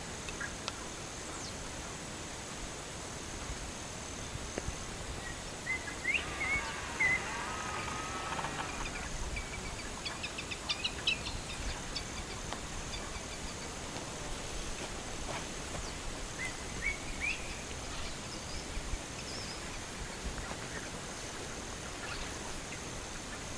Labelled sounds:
Crested Bobwhite (Colinus cristatus)
- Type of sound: song